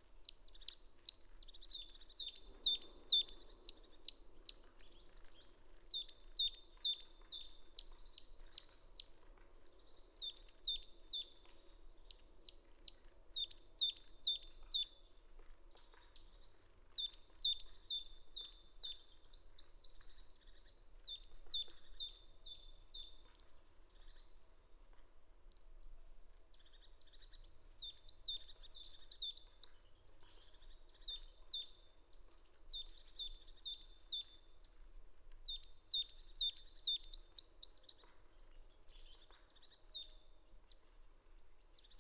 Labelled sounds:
Coal Tit (Periparus ater)
- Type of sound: song